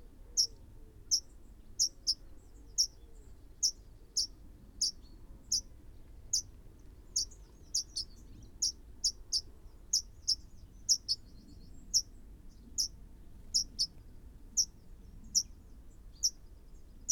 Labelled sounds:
Yellowhammer (Emberiza citrinella)
- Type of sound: call